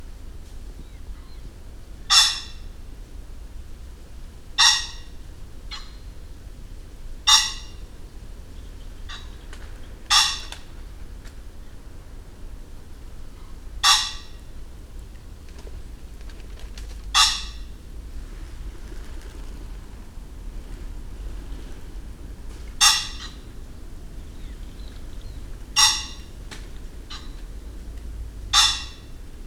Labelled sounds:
Common Pheasant (Phasianus colchicus)
- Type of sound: call
- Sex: female, male
- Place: Ryedale District (near West Lutton), North Yorkshire, England, United Kingdom
- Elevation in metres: 100
- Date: 2011-11-11 17:51
- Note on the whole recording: Pheasant calls ... not filtered ... parabolic ... birds coming in to roost